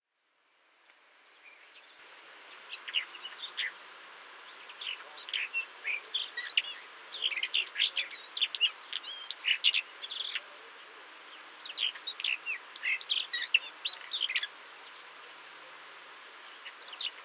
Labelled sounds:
Alpine Accentor (Prunella collaris)
- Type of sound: song, subsong
- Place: Obergoms VS, Goms, Wallis, Switzerland
- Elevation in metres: 1400
- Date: 2016-02-11 10:02
- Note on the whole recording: group of six birds. Perched on a agriculture building